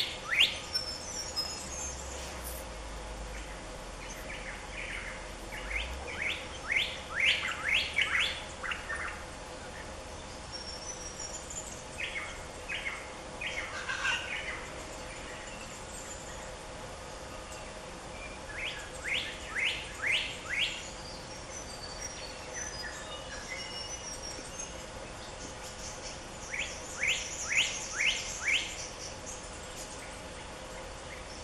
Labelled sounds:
Olive Whistler (Pachycephala olivacea)
- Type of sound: song